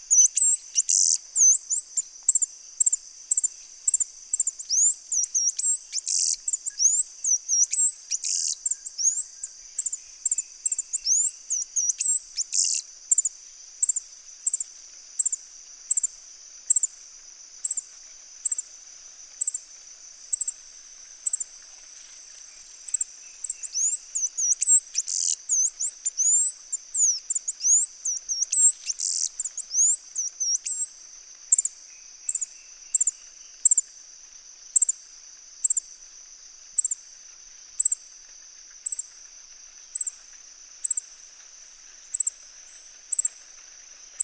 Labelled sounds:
Yellow-shouldered Grosbeak (Parkerthraustes humeralis)